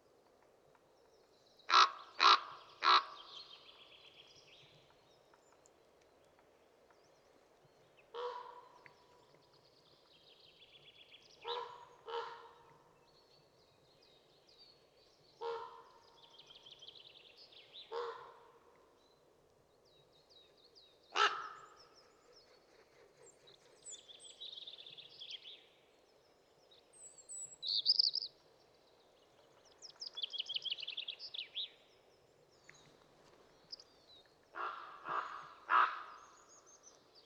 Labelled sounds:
Northern Raven (Corvus corax)